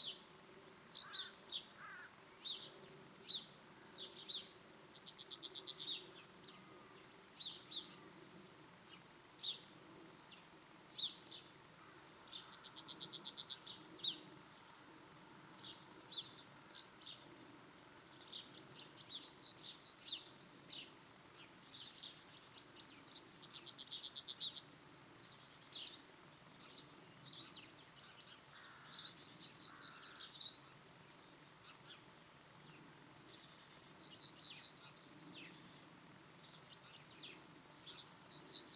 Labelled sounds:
Yellowhammer (Emberiza citrinella)
- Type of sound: song